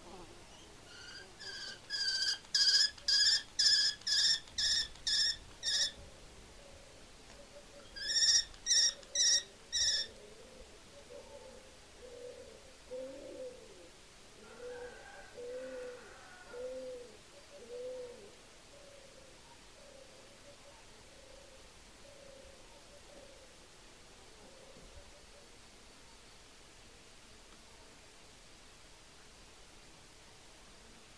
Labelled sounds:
Common Kestrel (Falco tinnunculus)
- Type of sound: call